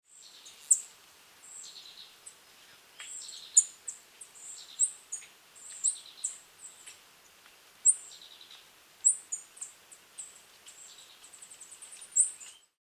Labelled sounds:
Blue-and-black Tanager (Tangara vassorii)
- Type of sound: call
- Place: Inca Bridge, Machu Picchu, Peru
- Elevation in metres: 2400
- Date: 2016-12-20